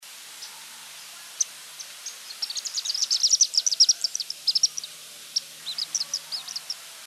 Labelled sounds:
Sick's Swift (Chaetura meridionalis)
- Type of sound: call, song
- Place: Guacuri, Itupeva, São Paulo, Brazil
- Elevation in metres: 800
- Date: 2020-02-19 8:02
- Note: DCB 796-8b